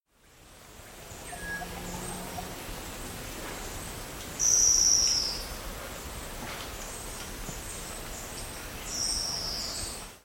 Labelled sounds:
White-crowned Manakin (Pseudopipra pipra)
- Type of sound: song
- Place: La Escalera, Bolívar, Venezuela
- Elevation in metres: 1400
- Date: 2015-02-01 00:00